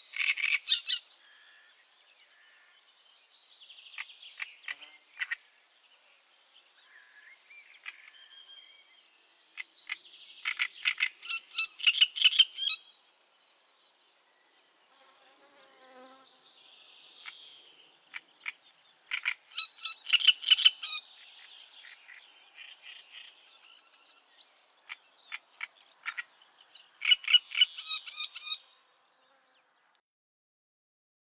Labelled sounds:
Great Reed Warbler (Acrocephalus arundinaceus)
- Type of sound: song